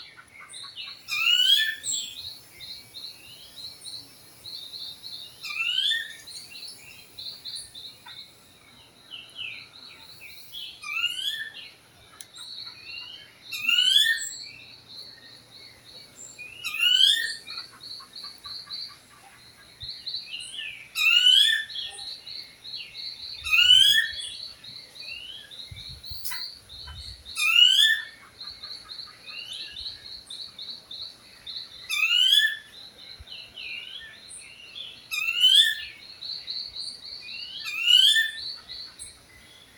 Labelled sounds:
Clay-colored Thrush (Turdus grayi)
- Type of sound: call